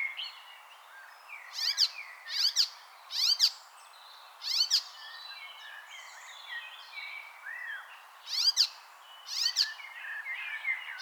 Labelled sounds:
Icterine Warbler (Hippolais icterina)
- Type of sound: song